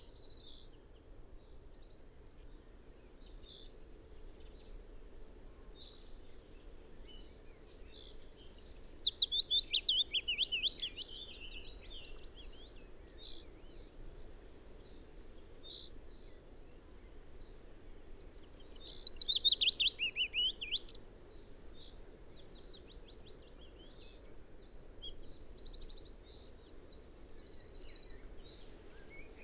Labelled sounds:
Willow Warbler (Phylloscopus trochilus)
- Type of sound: song